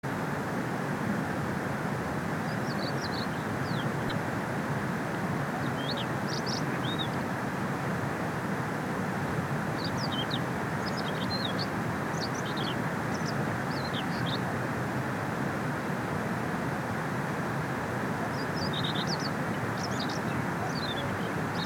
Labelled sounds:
Siberian Rubythroat (Calliope calliope)
- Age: adult
- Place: Momskiy Natsional'nyy Ulus, Sakha Republic, Russian Federation
- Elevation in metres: 1200
- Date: 2021-07-02 22:00